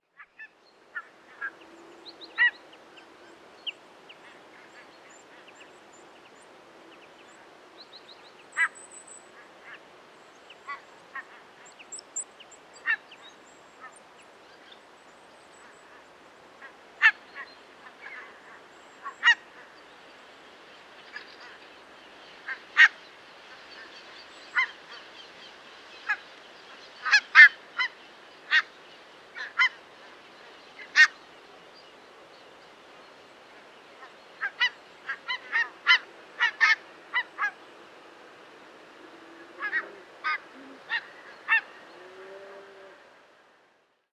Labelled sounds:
Barnacle Goose (Branta leucopsis)
- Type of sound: flight call
- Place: Sääre, Saaremaa Parish, Saare maakond, Estonia
- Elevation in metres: 0
- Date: 2021-10-14 17:30
- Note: 35 birds overhead. HPF NR